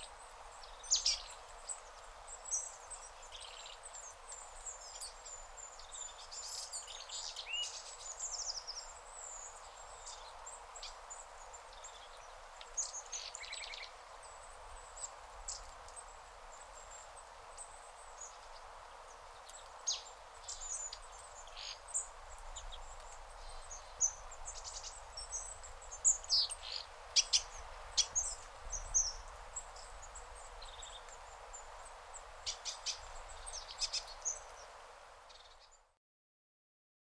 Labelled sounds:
Willow Tit (Poecile montanus)